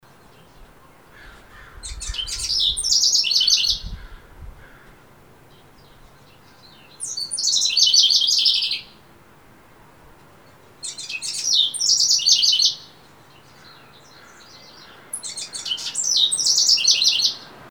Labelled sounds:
House Wren (Troglodytes aedon)
- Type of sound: song
- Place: Mission Viejo, Orange County, California, United States
- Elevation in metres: 260
- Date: 2016-02-27 12:00
- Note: Heard this House Wren calling in parallel with a second House Wren about 20 yards away. This can be heard between notes 2 and 3 and 3 and 4. Sound byte recorded with a Zoom H4N in stereo WAV format. Volume was normalized only, a string of 5 notes was recorded however the first note had a click from the recording device that was removed as well as a single minute "snap" sound disturbance note from a neighbors yard. This was measured at approximately 1/10th of a second between the 2nd and 3rd string of notes. No compression, noise reduction or other modifications have been made